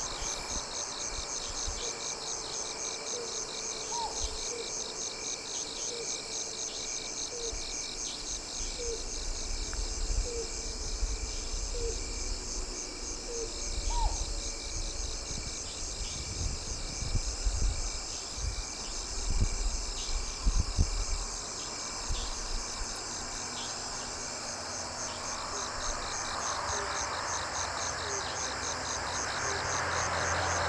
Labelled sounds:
Collared Scops Owl (Otus lettia)
- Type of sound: song